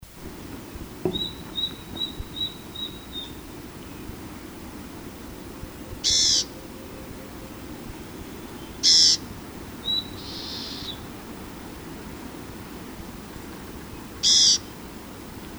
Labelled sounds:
Ochre-rumped Antbird (Drymophila ochropyga)
- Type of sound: call, song
- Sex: male
- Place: Boa Nova, BA - wet forest, Brazil
- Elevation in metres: 700
- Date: 1999-05-11 07:00